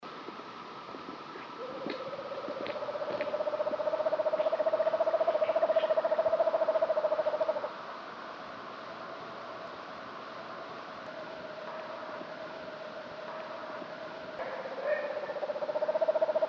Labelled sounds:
Long-tufted Screech Owl (Megascops sanctaecatarinae)
- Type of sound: song
- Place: Ribeirão Grande, São Paulo, Brazil
- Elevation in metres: 840
- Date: 2017-06-09 22:30